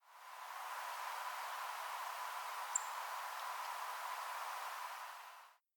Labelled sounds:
Song Thrush (Turdus philomelos)
- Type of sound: nocturnal flight call
- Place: Stockholm, Stockholm Municipality, Stockholms län, Sweden
- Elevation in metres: 40
- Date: 2020-09-02 03:00